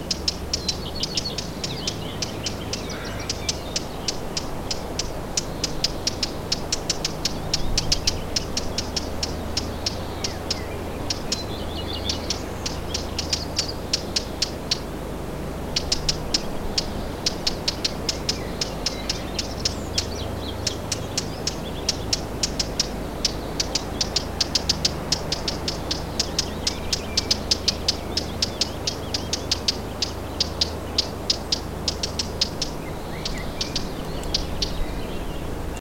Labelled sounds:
Eurasian Blackcap (Sylvia atricapilla)
- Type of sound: call